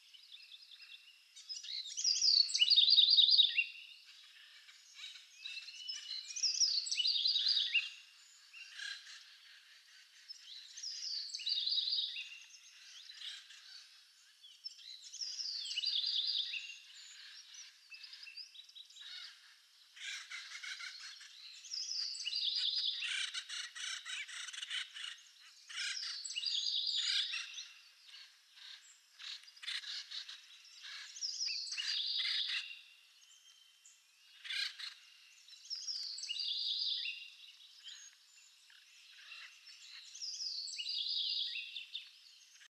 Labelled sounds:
House Wren (Troglodytes aedon)
- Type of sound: song